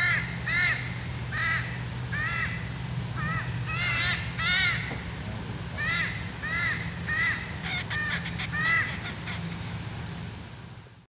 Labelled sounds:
American Crow (Corvus brachyrhynchos)